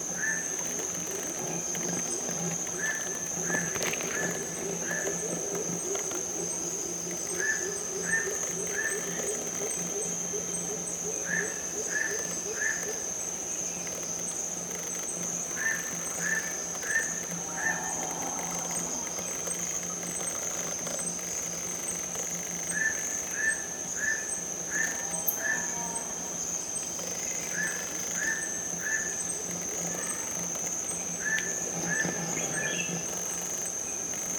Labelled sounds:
Andaman Crake (Rallina canningi)
- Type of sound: song